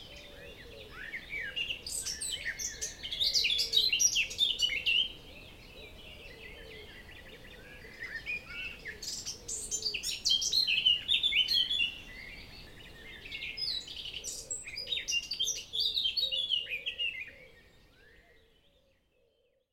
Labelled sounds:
Eurasian Blackcap (Sylvia atricapilla)